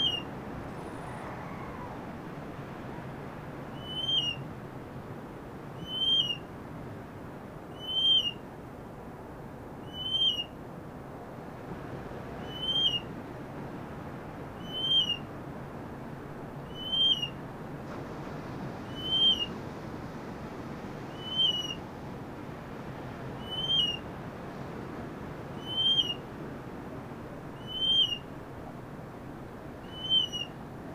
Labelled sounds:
Black-bellied Storm Petrel (Fregetta tropica)
- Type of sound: song